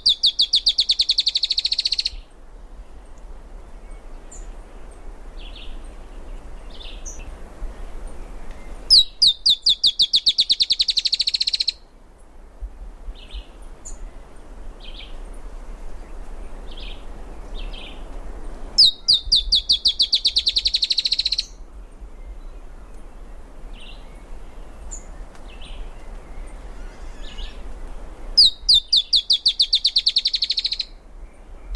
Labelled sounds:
Dusky-tailed Antbird (Drymophila malura)
- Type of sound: song